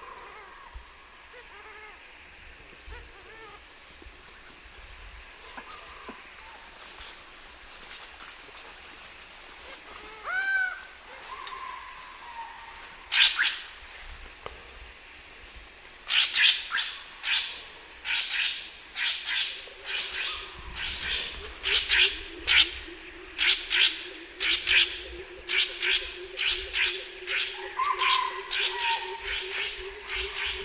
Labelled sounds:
Greater Racket-tailed Drongo (Dicrurus paradiseus)